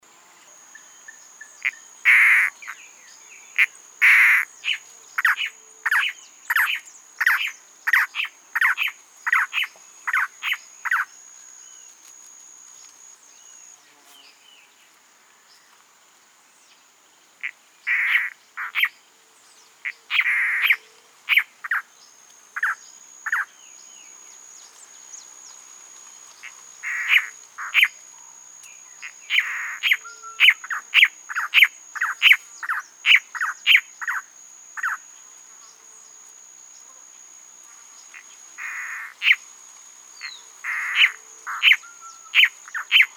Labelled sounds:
Mato Grosso Antbird (Cercomacra melanaria)
- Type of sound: duet, song
- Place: Brazil Passo do Lontra, Pantanal de Miranda, MS, Brazil
- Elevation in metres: 90
- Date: 2000-01-14 08:08